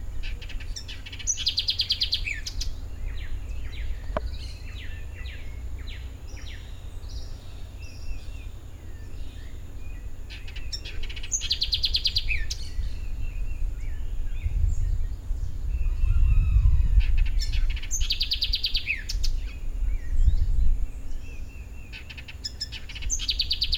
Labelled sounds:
House Wren (Troglodytes aedon)